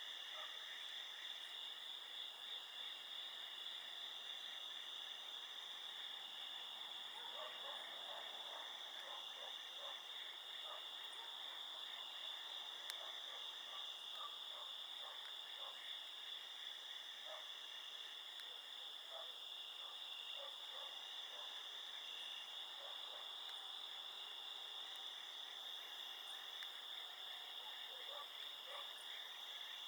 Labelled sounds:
European Bee-eater (Merops apiaster)
- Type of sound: nocturnal flight call